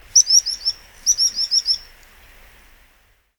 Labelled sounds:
Common Sandpiper (Actitis hypoleucos)
- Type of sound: call
- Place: Sabad Al-Ahmad Natural Reserve, Kuwait
- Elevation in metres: 60
- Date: 2008-04-06 07:00